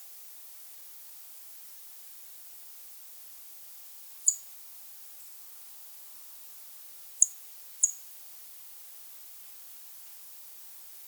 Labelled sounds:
Song Thrush (Turdus philomelos)
- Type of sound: aberrant, call, nocturnal flight call
- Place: Arnhem, Arnhem, Gelderland, Netherlands
- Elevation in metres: 10
- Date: 2019-10-22 01:37